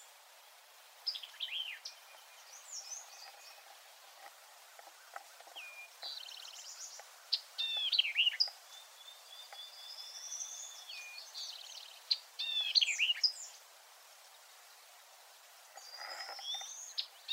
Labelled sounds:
White-eyed Vireo (Vireo griseus)
- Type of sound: song